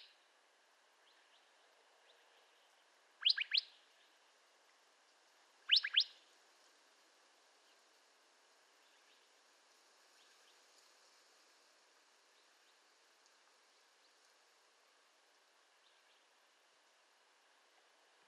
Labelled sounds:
Curve-billed Thrasher (Toxostoma curvirostre)
- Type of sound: dawn calling